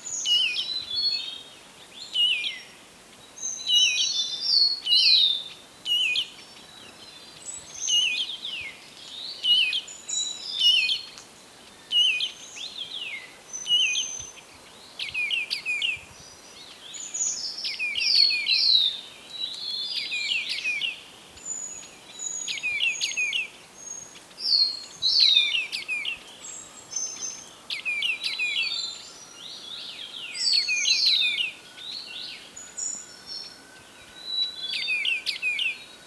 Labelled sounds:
Brown Bullfinch (Pyrrhula nipalensis)
- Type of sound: song